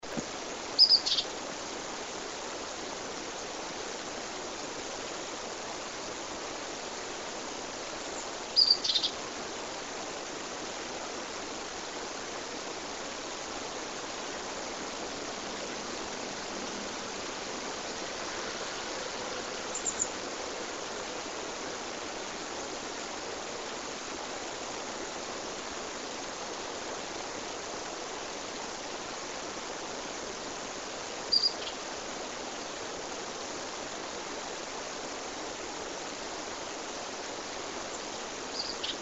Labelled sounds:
Great Tit (Parus major)
- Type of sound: call
- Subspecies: excelsus
- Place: Paradise Valley, Anti Atlas Mountains, Morocco
- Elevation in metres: 400
- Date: 2008-09-19
- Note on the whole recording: Two birds moving through pines along the road